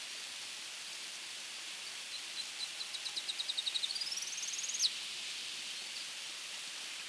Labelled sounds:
Black-crested Warbler (Myiothlypis nigrocristata)
- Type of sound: song
- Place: Laguna Negra, Via Nevado del Ruiz, Manizales, Caldas, Colombia
- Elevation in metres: 3850
- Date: 2022-08-06 18:02
- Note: DCB 854-14c